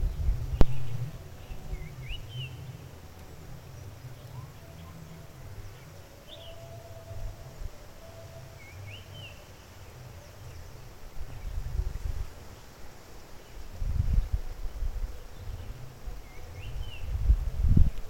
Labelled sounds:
Common Iora (Aegithina tiphia)
- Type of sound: song
- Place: Muttakadu R.F., Villupuram, Tamil Nadu, India
- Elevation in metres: 130
- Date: 2020-02-22 10:00
- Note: Trisyllabic call heard in the Muttakadu Reserve forest. Habitat is rocky scrub forest